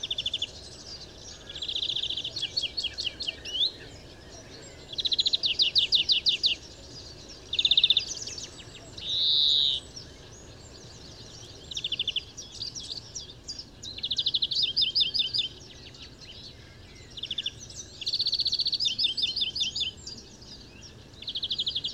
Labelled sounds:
European Greenfinch (Chloris chloris)
- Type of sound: song